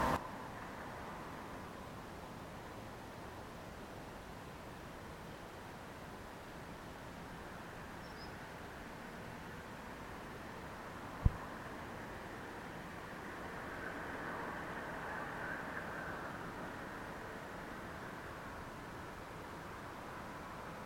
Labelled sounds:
Common Sandpiper (Actitis hypoleucos)
- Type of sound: flight call
- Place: Great Britain (near Wimborne Minster), Dorset, England, United Kingdom
- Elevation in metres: 20
- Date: 2020-09-14 23:30
- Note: Some noise reduction used, Recorded with a Zoom H4n Pro and a shot gun microphone